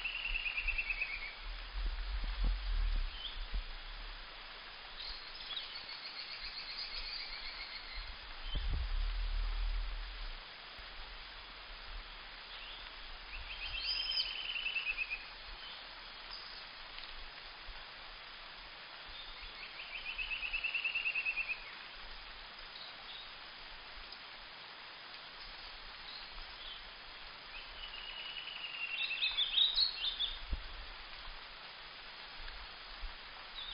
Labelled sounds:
Black-banded Woodcreeper (Dendrocolaptes picumnus)
- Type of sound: call